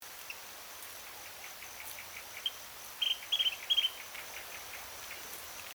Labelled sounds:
Hangnest Tody-Tyrant (Hemitriccus nidipendulus)
- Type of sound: song
- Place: Parque Estadual da Costa do Sol, Cabo Frio, Rio de Janeiro, Brazil
- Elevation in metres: 10
- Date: 2017-10-03 10:00
- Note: About 10ft away, in dense restinga shrubbery, part of mixed foraging flock